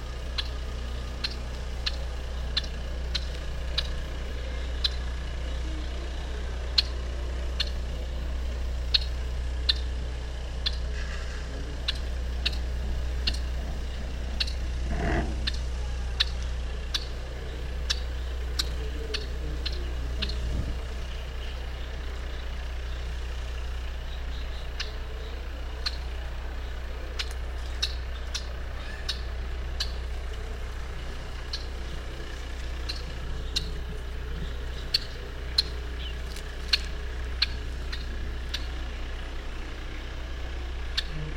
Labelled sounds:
Hooded Oriole (Icterus cucullatus)
- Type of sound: call